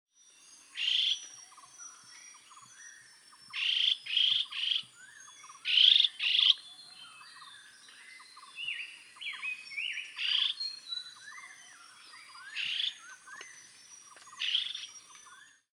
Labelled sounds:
Buff-breasted Babbler (Pellorneum tickelli)